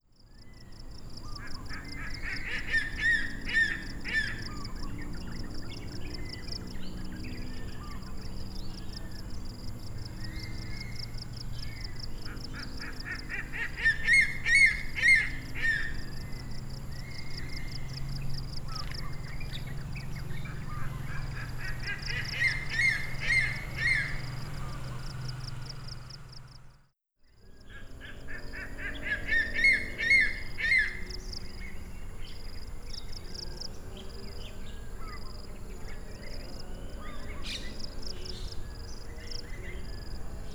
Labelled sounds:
Crested Serpent Eagle (Spilornis cheela)
- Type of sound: call
- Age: adult
- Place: KSNP; Kuala Selangor, Selangor, Malaysia
- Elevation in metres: 10
- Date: 2022-12-13 13:00
- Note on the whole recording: Three cuts from same two birds, rather tame and approachable on Bukit Merawati near nature park. Calling from large, open trees above path up hill. All cuts taken within same short time period